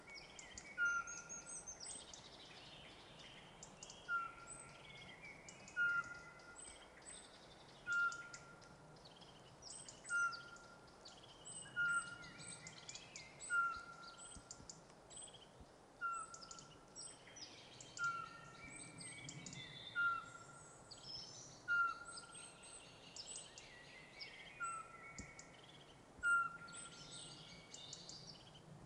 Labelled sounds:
Eurasian Pygmy Owl (Glaucidium passerinum)
- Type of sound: song
- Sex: male
- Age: adult
- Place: Breisgau-Hochschwarzwald (near Friedenweiler), Freiburg, Baden-Württemberg, Germany
- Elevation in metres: 950
- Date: 2019-05-14 20:00
- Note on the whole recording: Singing from a spruce tree in the evening